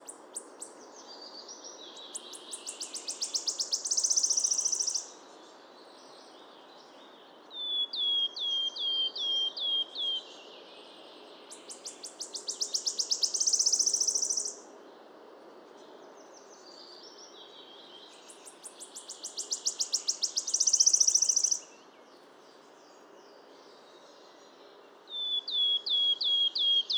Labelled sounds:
Wood Warbler (Phylloscopus sibilatrix)
- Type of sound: song
- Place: Ängsbacka, Umeå Municipality, Västerbottens län, Sweden
- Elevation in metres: 0
- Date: 2018-05-22 06:30